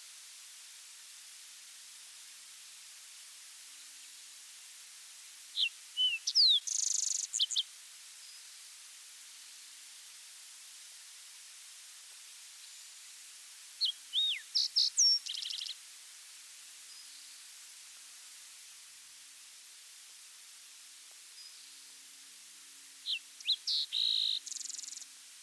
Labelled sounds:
Green-tailed Towhee (Pipilo chlorurus)
- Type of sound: song